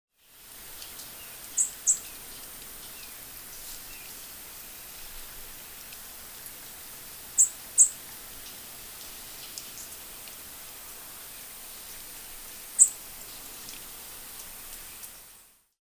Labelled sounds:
Black-and-white Warbler (Mniotilta varia)
- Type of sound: flight call
- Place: River Lakes Conservation Area near Viera, Brevard Co, Florida, United States
- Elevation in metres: 0
- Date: 2018-12-06 09:00
- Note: short flights while foraging